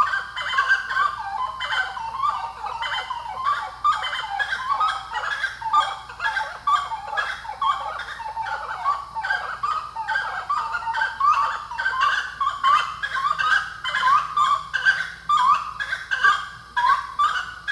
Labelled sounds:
Grey-cowled Wood Rail (Aramides cajaneus)